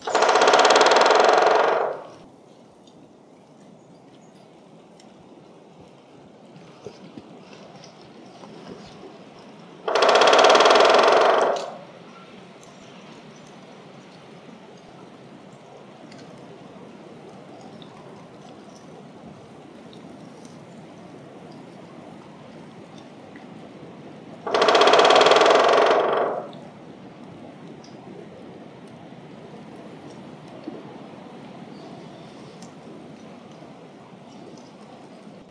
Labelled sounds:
White-backed Woodpecker (Dendrocopos leucotos)
- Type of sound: drumming